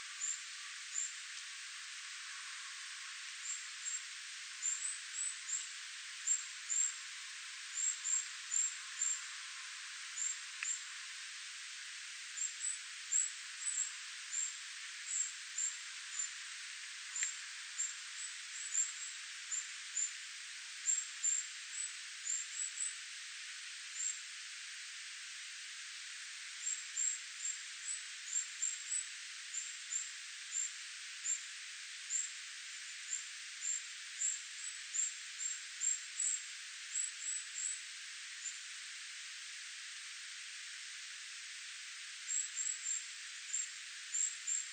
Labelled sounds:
Goldcrest (Regulus regulus)
- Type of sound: call